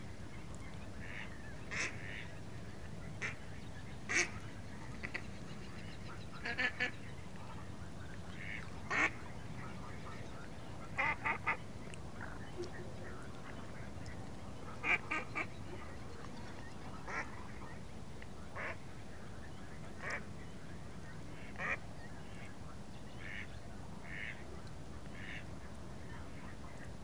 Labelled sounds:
Mallard (Anas platyrhynchos)
- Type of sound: call, flight call
- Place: Arrondissement de Caen (near Saint-Pierre-du-Jonquet), Calvados, Normandy, France
- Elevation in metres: 0
- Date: 2024-04-08 04:11